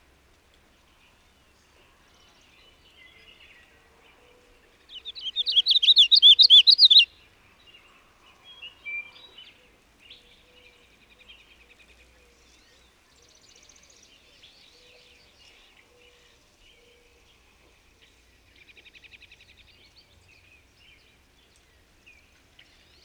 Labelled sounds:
Painted Whitestart (Myioborus pictus)
- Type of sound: song